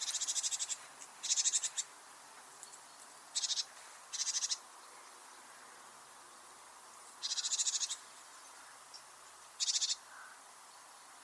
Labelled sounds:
Great Tit (Parus major)
- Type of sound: alarm call, call
- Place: Handschuhsheimer Feld, (near Heidelberg), Baden-Württemberg, Germany
- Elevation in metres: 110
- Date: 2021-11-22 10:48